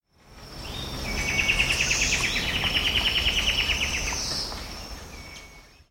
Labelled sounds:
Roraiman Antwren (Herpsilochmus roraimae)
- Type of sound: song
- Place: La Escalera, Bolívar, Venezuela
- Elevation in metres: 1400
- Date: 2010-02-10 00:00